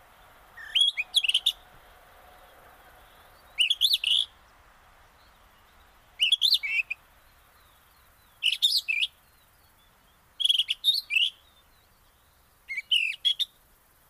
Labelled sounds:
Rufous-tailed Scrub Robin (Cercotrichas galactotes)
- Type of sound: song